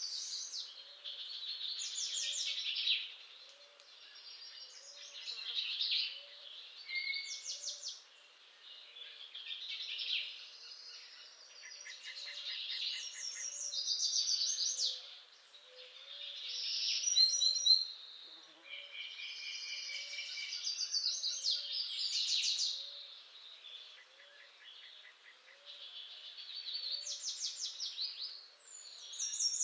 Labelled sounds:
American Yellow Warbler (Setophaga aestiva)